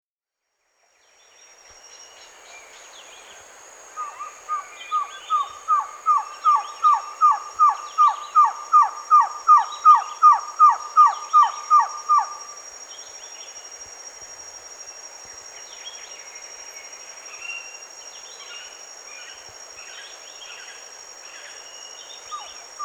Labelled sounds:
Green-backed Trogon (Trogon viridis)
- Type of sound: song
- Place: ACTS Explornapo, Loreto, Peru
- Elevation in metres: 120
- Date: 2010-07-25 8:30